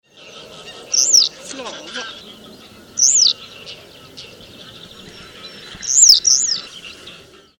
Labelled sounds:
Western Yellow Wagtail (Motacilla flava)
- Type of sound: alarm call
- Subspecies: flava
- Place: Angarnsjöängen, Vallentuna Municipality, Stockholm County, Sweden
- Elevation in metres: 20
- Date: 2022-05-14 11:00